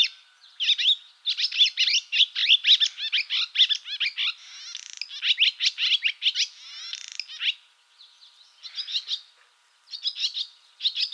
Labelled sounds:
Barn Swallow (Hirundo rustica)
- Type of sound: song